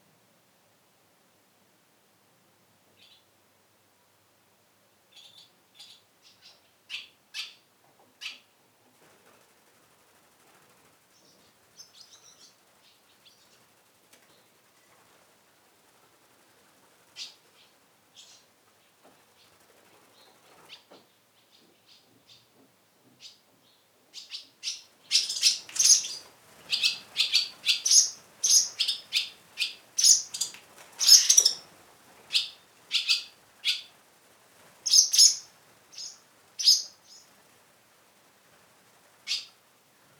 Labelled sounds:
Barn Swallow (Hirundo rustica)